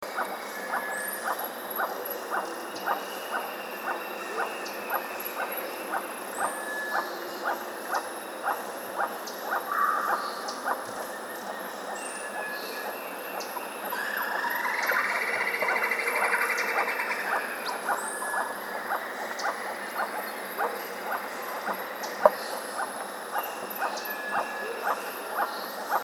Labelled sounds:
Black-throated Toucanet (Aulacorhynchus atrogularis)
- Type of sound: song
- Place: Purus River, Boca do Acre, State of Amazonas, Brazil
- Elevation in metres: 150
- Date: 2017-06-21 06:30
- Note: FCF02129 - Fonoteca Casa da Floresta